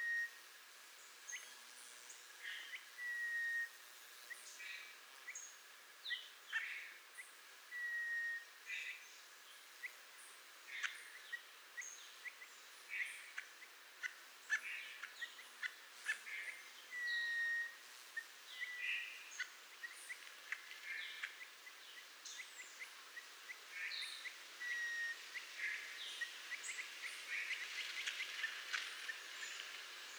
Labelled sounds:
Blue-crowned Chlorophonia (Chlorophonia occipitalis)
- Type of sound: call